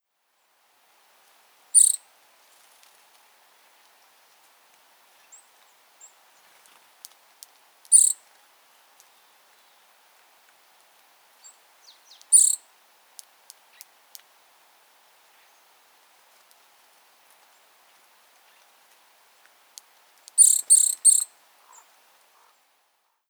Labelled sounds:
Eurasian Nuthatch (Sitta europaea)
- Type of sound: call
- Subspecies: europaea
- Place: Järveküla, Tarvastu Parish, Viljandi County, Estonia
- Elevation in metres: 50
- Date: 2021-01-01 10:00
- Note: Zriirr-call. HPF, intervals shortened